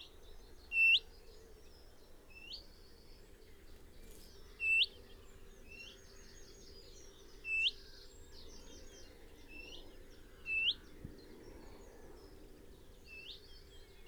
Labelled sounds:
Willow Warbler (Phylloscopus trochilus)
- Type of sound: call